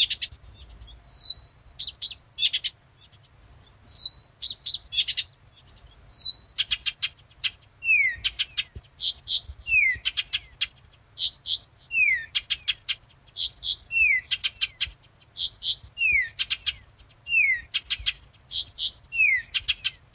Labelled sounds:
Blyth's Reed Warbler (Acrocephalus dumetorum)